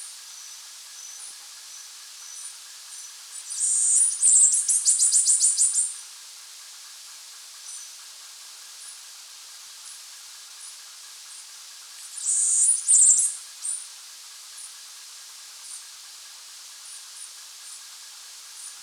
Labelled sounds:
Slate-colored Seedeater (Sporophila schistacea)